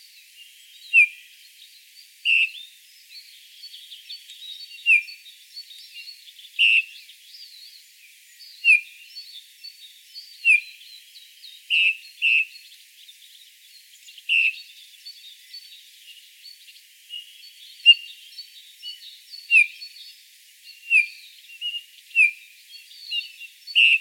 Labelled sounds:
Eurasian Bullfinch (Pyrrhula pyrrhula)